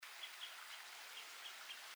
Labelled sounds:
Red Crossbill (Loxia curvirostra)
- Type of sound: flight call
- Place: Southwestern Research Station (SWRS), Cave Creek Canyon, Chiricahua Mountains, Cochise County, Arizona, United States
- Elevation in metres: 1600
- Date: 2011-03-10 09:24
- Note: Type 5 is my current opinion, but it is a terrible recording